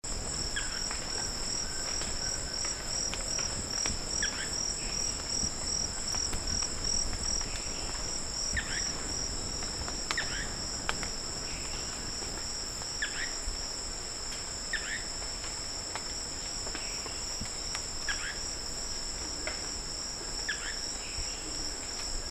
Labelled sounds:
Opal-crowned Manakin (Lepidothrix iris)
- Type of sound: song
- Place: Trairão, Para, Brazil
- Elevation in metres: 110
- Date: 2013-09-18 07:30